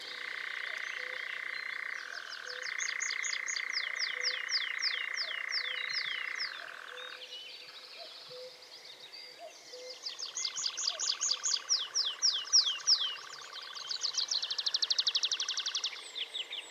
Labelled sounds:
European Nightjar (Caprimulgus europaeus)
- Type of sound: song
- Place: Rochefort-en-Yvelines, Yvelines, Île-de-France, France
- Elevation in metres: 110
- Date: 2020-05-16 21:00